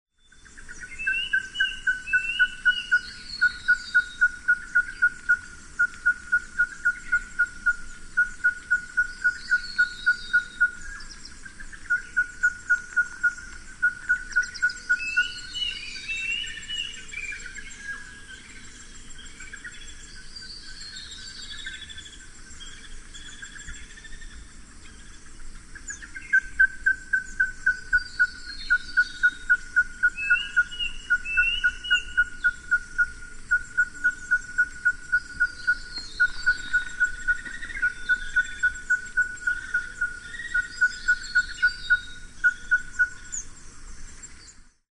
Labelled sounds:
Yellow-throated Tinkerbird (Pogoniulus subsulphureus)
- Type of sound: song
- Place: Bobiri Butterfly Reserve, Ghana
- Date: 2022-03-20 08:00